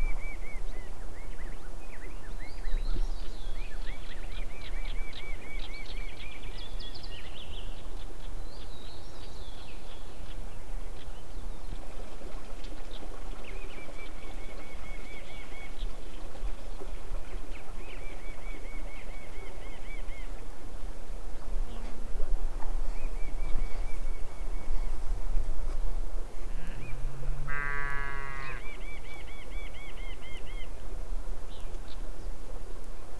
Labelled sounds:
Northern Mountain Cacique (Cacicus leucoramphus)